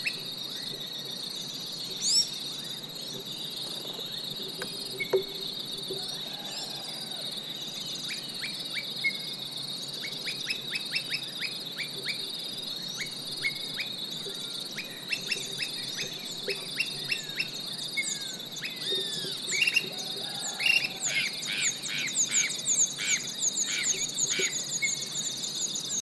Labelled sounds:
Brown-crested Flycatcher (Myiarchus tyrannulus)